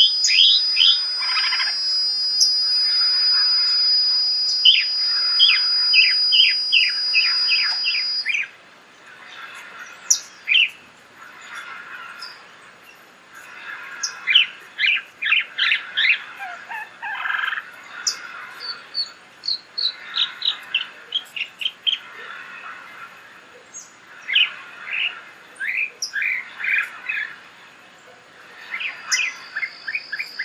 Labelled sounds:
Chalk-browed Mockingbird (Mimus saturninus)
- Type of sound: song